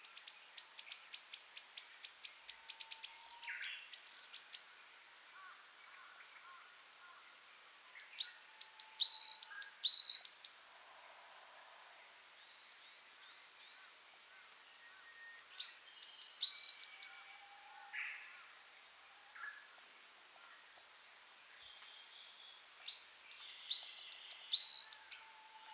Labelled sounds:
Varied Tit (Sittiparus varius)
- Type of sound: song